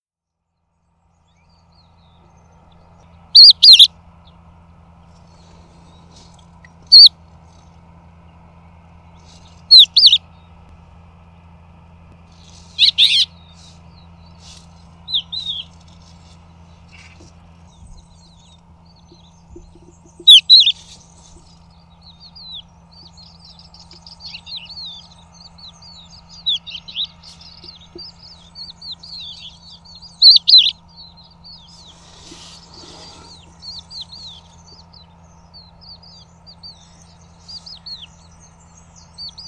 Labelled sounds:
Crested Lark (Galerida cristata)
- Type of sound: call
- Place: Cassano all'Ionio (near Marina di Sibari), Province of Cosenza, Calabria, Italy
- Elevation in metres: 0
- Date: 2022-02-11 09:18